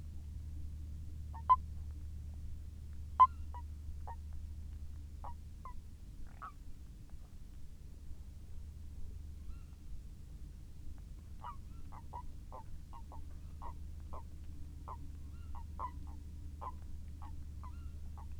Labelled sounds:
Common Toad (Bufo bufo)
- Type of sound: advertisement call